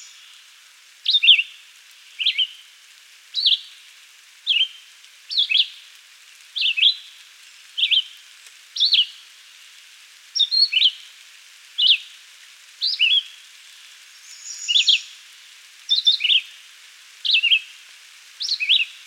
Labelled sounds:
Red-eyed Vireo (Vireo olivaceus)
- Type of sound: song